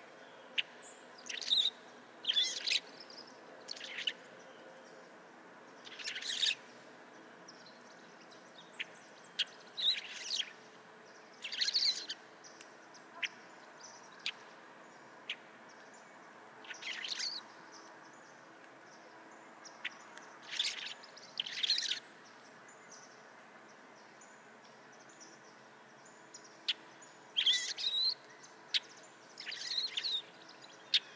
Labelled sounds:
Rusty Blackbird (Euphagus carolinus)